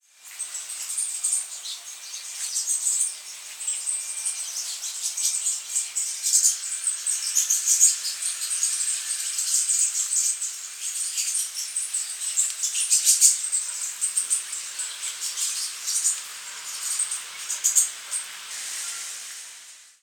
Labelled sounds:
Rosy Starling (Pastor roseus)
- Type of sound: call
- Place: Genova, Città Metropolitana di Genova, Liguria, Italy
- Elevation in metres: 10
- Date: 2021-05-29 16:23